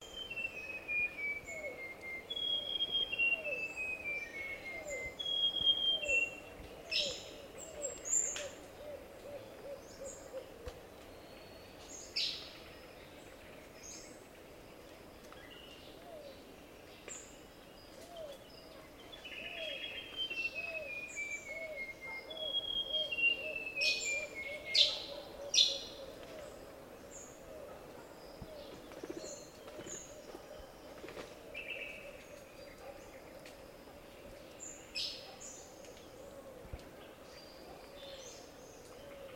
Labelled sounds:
Plain Gerygone (Gerygone inornata)
- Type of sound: song
- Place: oelnasi Timor, Indonesia
- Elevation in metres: 500
- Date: 2015-09-25 09:00